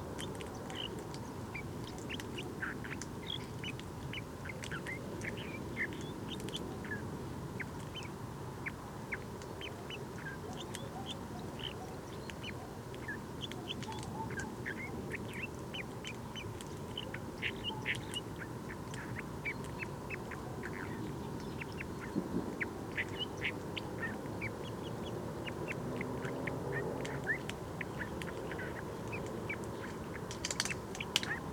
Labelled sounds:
Parrot Crossbill (Loxia pytyopsittacus)